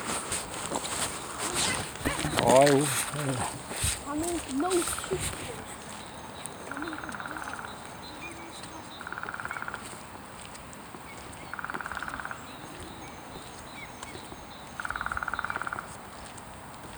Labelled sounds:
Lesser Spotted Woodpecker (Dryobates minor)
- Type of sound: drumming
- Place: Kungsbergsmaden, Botkyrka Municipality, Stockholms län, Sweden
- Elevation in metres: 10
- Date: 2024-04-14 10:30
- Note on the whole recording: Amplification, noise filtering